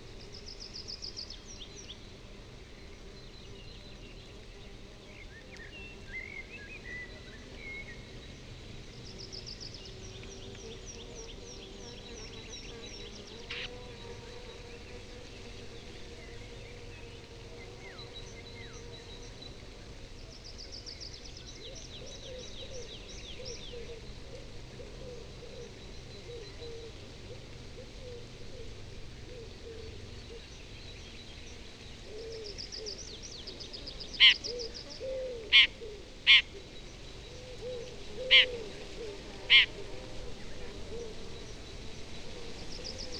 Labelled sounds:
Red-backed Shrike (Lanius collurio)
- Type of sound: song